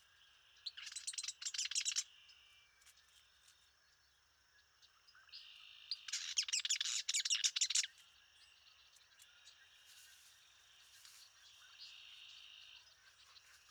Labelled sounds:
Marsh Wren (Cistothorus palustris)
- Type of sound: song